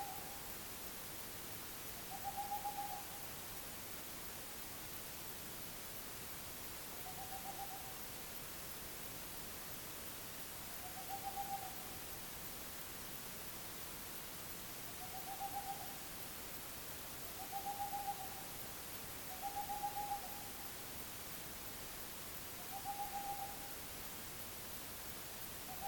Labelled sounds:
Boreal Owl (Aegolius funereus)